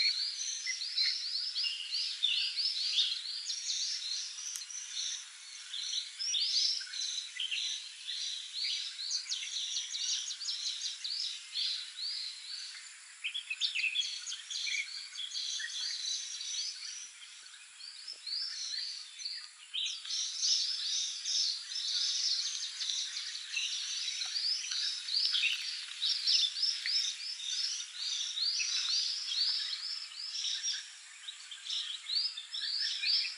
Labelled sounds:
Scarlet Minivet (Pericrocotus speciosus)
- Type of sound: song